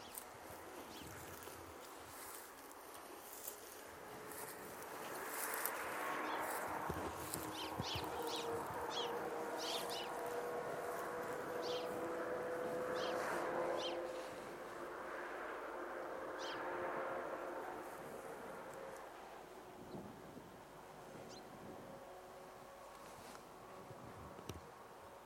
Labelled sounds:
Spanish Sparrow (Passer hispaniolensis)
- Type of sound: call
- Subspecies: transcaspicus
- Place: Chokpak, Zhualy District, Jambyl Province, Kazakhstan
- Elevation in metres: 1000
- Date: 2012-10-06 07:00
- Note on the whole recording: flock calling